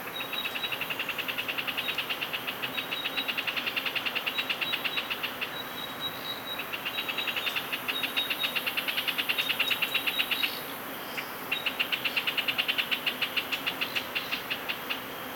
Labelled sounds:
Little Greenbul (Eurillas virens)
- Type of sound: alarm call
- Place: Vikongwa camp and general area, Ndundulu, Udzungwa Mts, Tanzania
- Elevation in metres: 1385
- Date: 2018-11-03 16:12